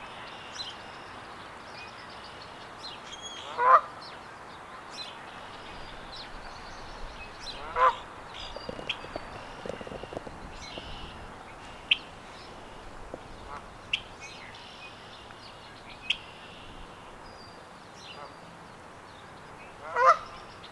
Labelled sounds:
Canada Goose (Branta canadensis)